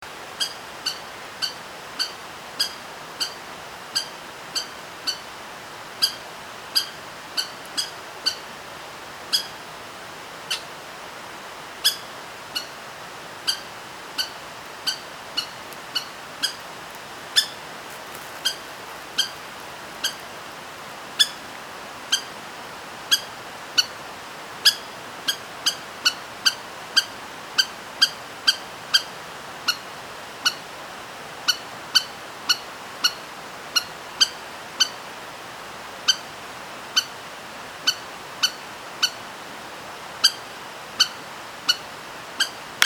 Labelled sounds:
Slaty-breasted Wood Rail (Aramides saracura)
- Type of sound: alarm call
- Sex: female
- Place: Itamonte, Itamonte, Minas Gerais, Brazil
- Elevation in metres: 1500
- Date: 2014-12-07 14:13